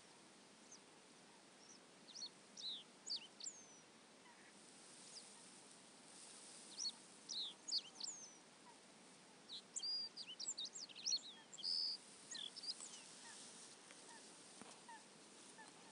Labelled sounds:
Common Reed Bunting (Emberiza schoeniclus)
- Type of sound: song